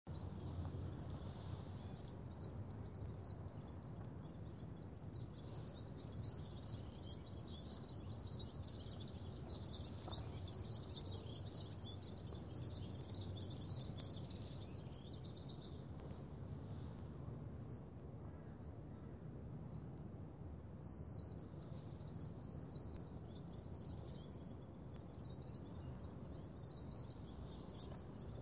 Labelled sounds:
Red-fronted Serin (Serinus pusillus)
- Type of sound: song
- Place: Shahroud, Shahrud, Semnan Province, Iran
- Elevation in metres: 1400
- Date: 2021-03-12 11:00